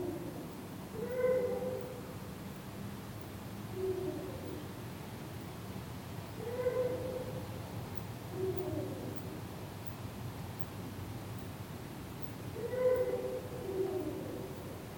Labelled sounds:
Eurasian Eagle-Owl (Bubo bubo)